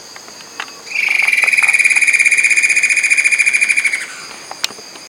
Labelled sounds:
Cinnamon-throated Woodcreeper (Dendrexetastes rufigula)
- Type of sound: song
- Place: Pousada Rio Trombetas, Brazil
- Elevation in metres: 80
- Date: 2020-08-19 18:30